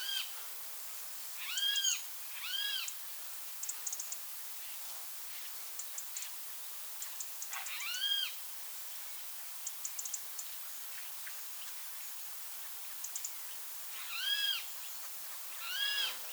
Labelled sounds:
Water Rail (Rallus aquaticus)
- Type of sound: call